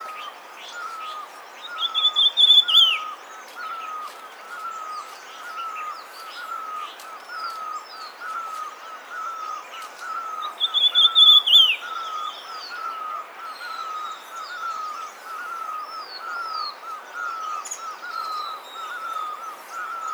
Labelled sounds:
Rufous Sibia (Heterophasia capistrata)
- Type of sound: song
- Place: Nainital (near Smanora Range), Kumaon Division, Uttarakhand, India
- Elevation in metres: 1600
- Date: 2023-02-17 09:20
- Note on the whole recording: One on open forest slope along Naini Tal- Khurpatal Bypass Road ,SW of Naini Tal